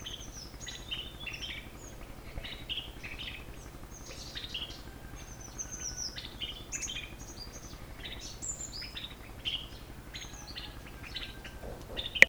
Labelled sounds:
Common Bulbul (Pycnonotus barbatus)